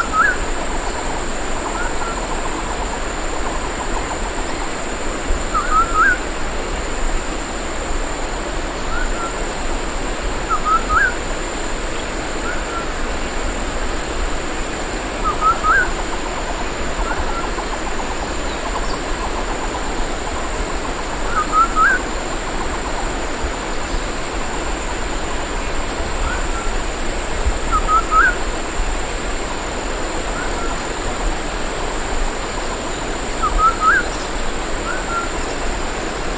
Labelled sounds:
Streak-breasted Scimitar Babbler (Pomatorhinus ruficollis)
- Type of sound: song